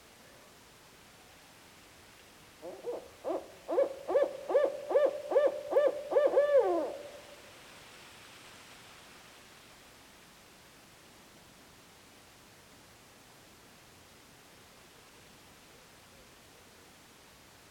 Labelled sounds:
Barred Owl (Strix varia)
- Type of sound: song
- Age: adult
- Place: Eagle Hill Institute, Steuben, United States
- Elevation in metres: 70
- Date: 2023-08-23 20:55
- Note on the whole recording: Bird was right above me in a pine tree, pitch dark. There was also a juvenile heard later and potentially a second adult with it